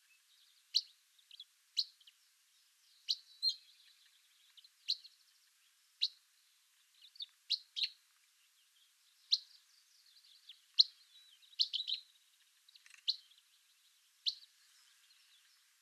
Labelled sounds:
American Dusky Flycatcher (Empidonax oberholseri)